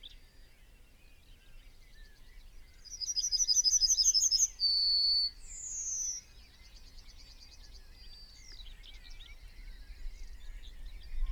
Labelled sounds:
Yellowhammer (Emberiza citrinella)
- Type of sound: song